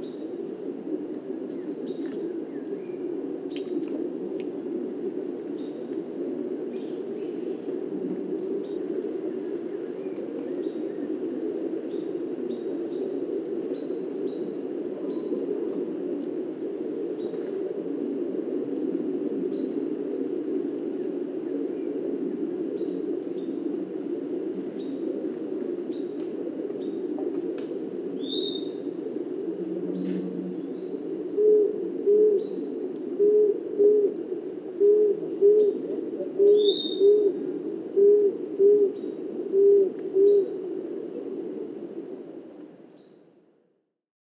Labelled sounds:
Black-spotted Barbet (Capito niger)
- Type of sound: song